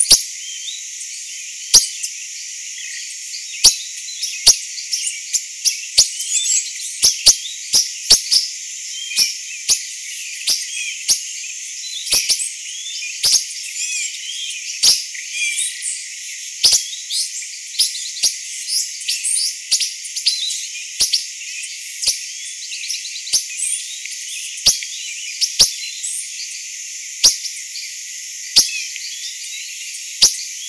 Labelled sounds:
Silver-beaked Tanager (Ramphocelus carbo)
- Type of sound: call